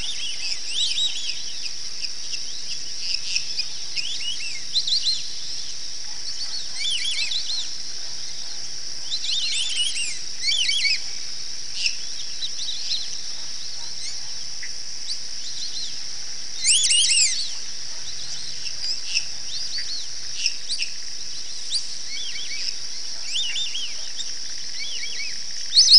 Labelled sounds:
White-faced Whistling Duck (Dendrocygna viduata)
- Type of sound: song